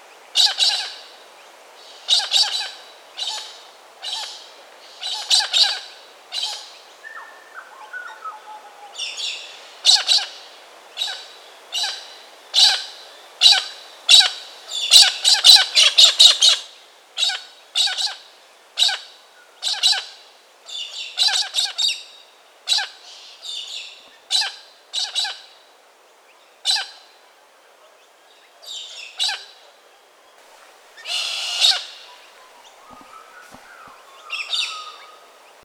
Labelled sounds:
Galah (Eolophus roseicapilla)
- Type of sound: flight call